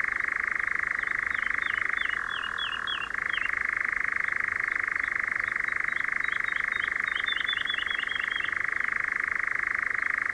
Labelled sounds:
European Nightjar (Caprimulgus europaeus)
- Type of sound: song